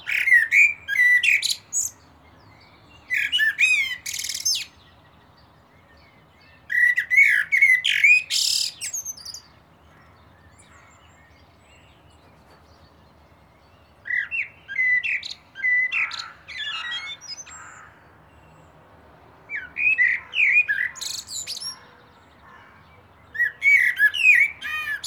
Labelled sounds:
Common Blackbird (Turdus merula)
- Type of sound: song